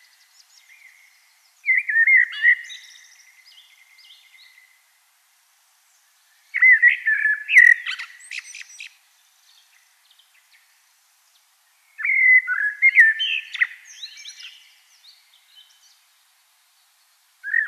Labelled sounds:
Common Blackbird (Turdus merula)
- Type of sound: song